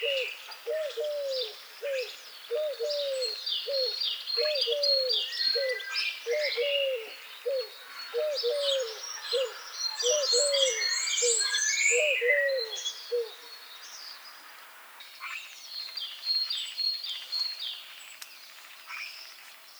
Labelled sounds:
Eurasian Collared Dove (Streptopelia decaocto)
- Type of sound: song